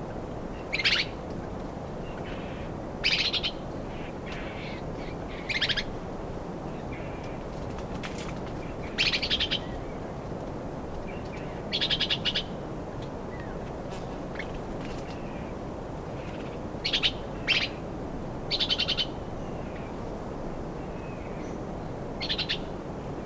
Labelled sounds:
Western Fire-eye (Pyriglena maura)